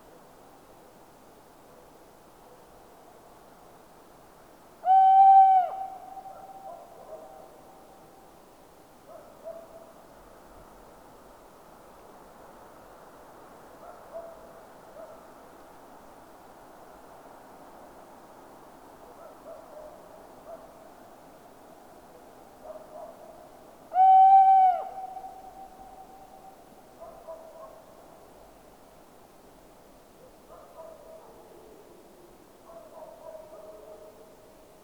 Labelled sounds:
Tawny Owl (Strix aluco)
- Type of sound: call